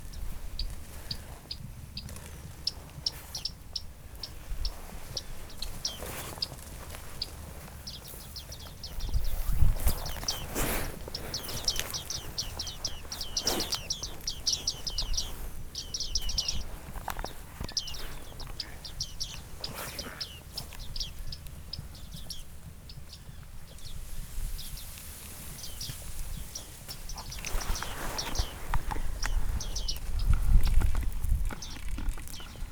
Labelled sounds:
Bearded Reedling (Panurus biarmicus)
- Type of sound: call
- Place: Tonya Avangardnaya, Kamyzyaksky District, Astrakhan Oblast, Russian Federation
- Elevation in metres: -30
- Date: 2023-09-09 08:00